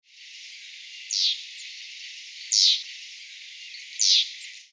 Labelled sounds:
Green-backed Honeybird (Prodotiscus zambesiae)
- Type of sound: flight call
- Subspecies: ellenbecki
- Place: Langata, Nairobi, Kenya
- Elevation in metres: 1810
- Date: 2014-10-30 07:15